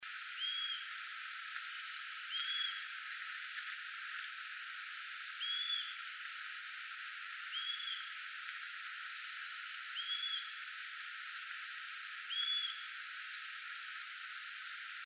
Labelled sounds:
Western Wood Pewee (Contopus sordidulus)
- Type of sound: call
- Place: Brisas, Colombia
- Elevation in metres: 1400
- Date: 2021-04-11 14:30